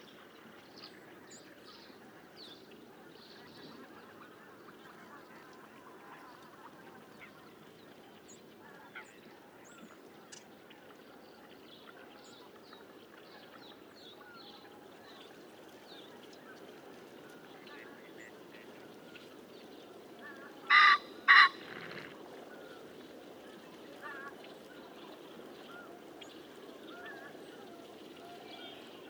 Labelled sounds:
Common Pheasant (Phasianus colchicus)
- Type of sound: song